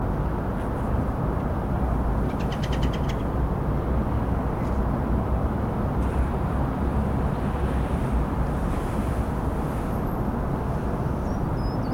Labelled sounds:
Black-throated Thrush (Turdus atrogularis)
- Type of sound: call
- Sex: female
- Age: adult
- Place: Hoograven-Noord, Utrecht, Utrecht, Netherlands
- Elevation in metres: 0
- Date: 2021-02-13 17:37
- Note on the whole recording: When moving from apple tree gradually higher up in adjacent Robinia